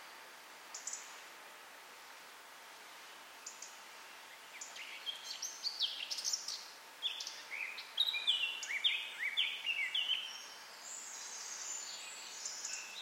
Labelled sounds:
Eurasian Blackcap (Sylvia atricapilla)